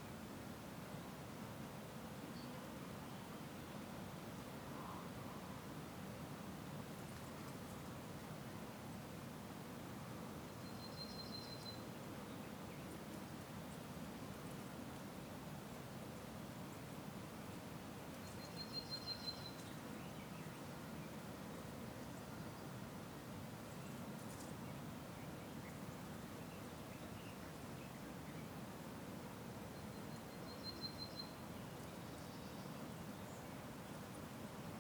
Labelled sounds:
Yellowhammer (Emberiza citrinella)